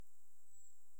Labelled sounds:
Dark Bush-cricket (Pholidoptera griseoaptera)
- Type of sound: calling song
- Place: Vaals, Vijlen, Groenenweg, Netherlands
- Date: 2017-09-17 07:00